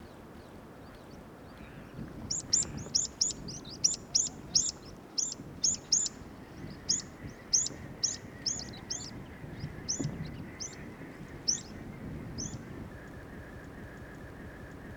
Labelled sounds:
European Rock Pipit (Anthus petrosus)
- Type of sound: call
- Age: adult
- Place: Foz do Guadiana, Vila Real de Santo António, Faro, Portugal
- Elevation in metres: 0
- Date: 2020-11-18 08:00